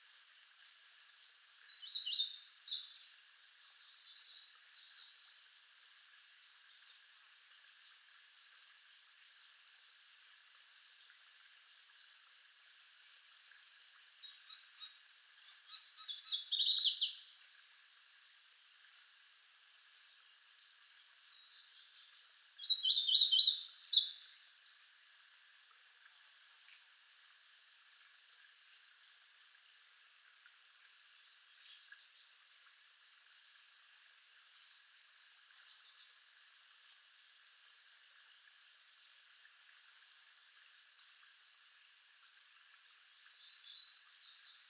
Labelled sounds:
American Yellow Warbler (Setophaga aestiva)
- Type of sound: song